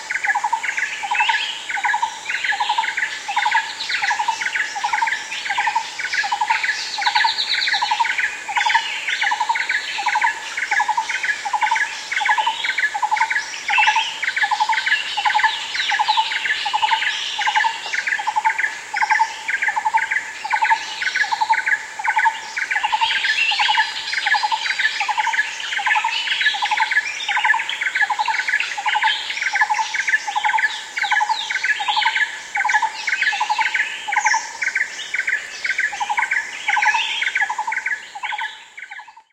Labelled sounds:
Green-eared Barbet (Psilopogon faiostrictus)
- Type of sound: song